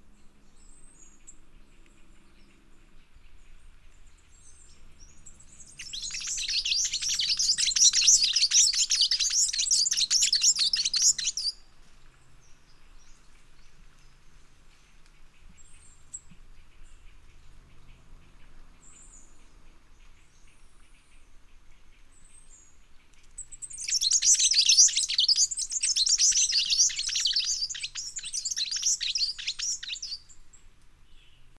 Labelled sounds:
Yellow-thighed Brushfinch (Atlapetes tibialis)
- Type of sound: call